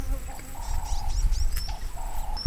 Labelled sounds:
Broad-tailed Paradise Whydah (Vidua obtusa)
- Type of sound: call
- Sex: male
- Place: Manyoni, Singida, Tanzania
- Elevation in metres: 1400
- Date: 2014-08-29 16:40
- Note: In miombo woodland, close to a small pond. ID may be contentious as the bird was in non-breeding plumage, therefore virtually inseparable of similarly plumaged Eastern-paradise whydah (V.paradisaea) on sight. But all the whydahs in breeding plumage seen in the vinicity were Broad-tailed and the host species (Orange-winged pytilia) was plentiful. Unfortunately Eastern-Paradise 's host species (Green-winged pytilia) was seen at least once at the same location, although it was greatly outnumbered by its close relative. Yet one must bear in mind that Eastern-paradise whydah occurs not further than 150 km away from there (personnal sightings). I guess vocalizations must be diagnostic, but I am not familiar enough with those to make a definite call